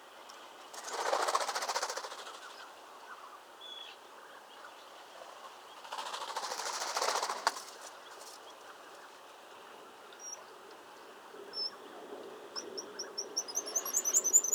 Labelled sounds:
Black Guillemot (Cepphus grylle)
- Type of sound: alarm call, begging call, call, flight call, song
- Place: Flatey Island, Iceland
- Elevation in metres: 0
- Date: 2018-07-18 08:00